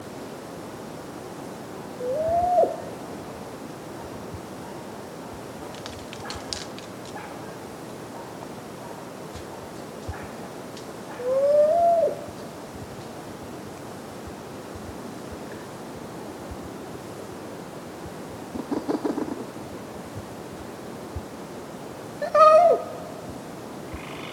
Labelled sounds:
Tawny-browed Owl (Pulsatrix koeniswaldiana)
- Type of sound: call, song
- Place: Itatiaia National Park, Rio de Janeiro, Brazil
- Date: 2004-07-29 06:00
- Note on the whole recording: ID certainty 100%. (Archiv. tape 326 side A track 1 seq. A)